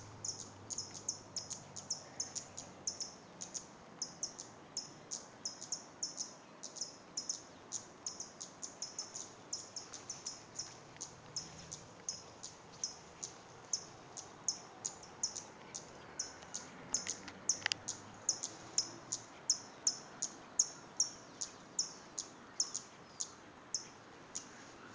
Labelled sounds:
Mexican Violetear (Colibri thalassinus)
- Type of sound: call
- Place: San Cristóbal de las Casas, San Cristóbal de las Casas, Chiapas, Mexico
- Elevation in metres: 2200
- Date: 2015-08-02 07:32